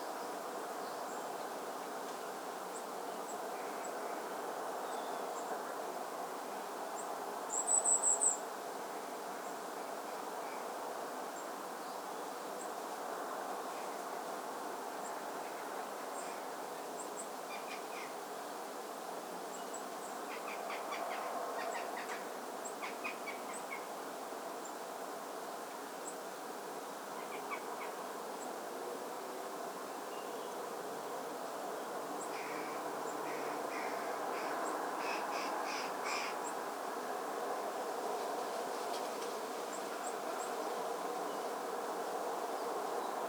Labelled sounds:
Goldcrest (Regulus regulus)
- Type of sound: call